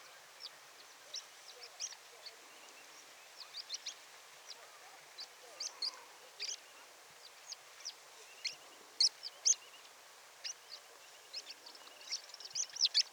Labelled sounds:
Citrine Wagtail (Motacilla citreola)
- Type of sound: flight call
- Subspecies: citreola
- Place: Altanteel, Zereg, Khovd, Mongolia
- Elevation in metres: 1100
- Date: 2022-10-02 09:30